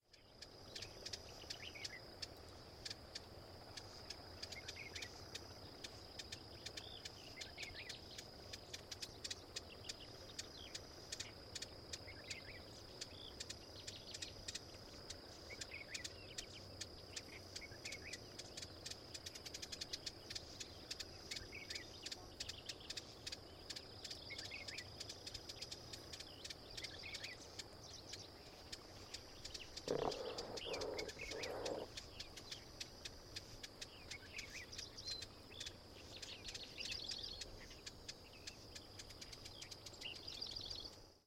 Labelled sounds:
Baikal Bush Warbler (Locustella davidi)
- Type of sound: call
- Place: North of Inle Lake, Myanmar
- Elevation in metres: 900
- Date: 2016-04-07 07:00
- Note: Calling from tall grass. Seen quite well. One bird seen but probably two in immediate area. I am not sure if Spotted Bush-Warbler is known from this site, or nearby, and not sure if the call can be distinguished. ID based on plumage (as well as location); seemed to be a typical breeding plumage suschkini with rather solid looking blackish smudging (rather than discrete spots) on throat / upper breast sides. Comments welcome